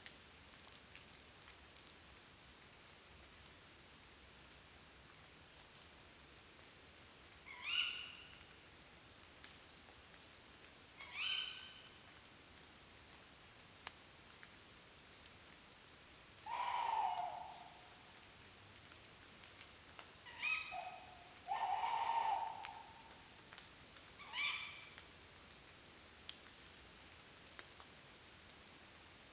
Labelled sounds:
Tawny Owl (Strix aluco)
- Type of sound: call